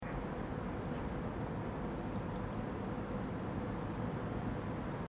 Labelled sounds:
Common Sandpiper (Actitis hypoleucos)
- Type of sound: call, nocturnal flight call
- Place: Beijing, Bei Jing Shi, China
- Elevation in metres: 50
- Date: 2022-05-20 00:30